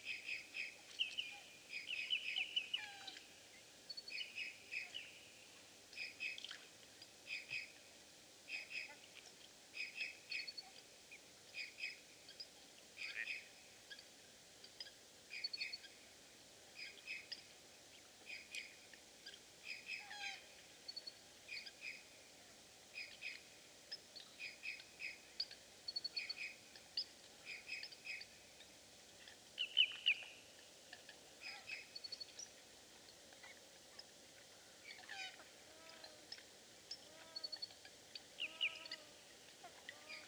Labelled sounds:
Common Greenshank (Tringa nebularia)